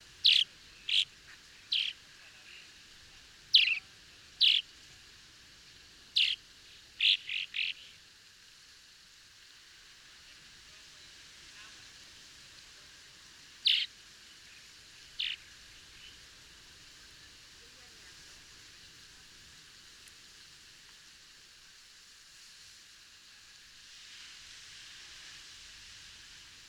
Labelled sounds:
Grey-breasted Martin (Progne chalybea)
- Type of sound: song
- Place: Mazunte, Santa María Tonameca, Oaxaca, Mexico
- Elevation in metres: 10
- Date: 2021-01-07 13:00
- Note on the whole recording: wildtronics mono amplified Tascam Dr05 Bird perched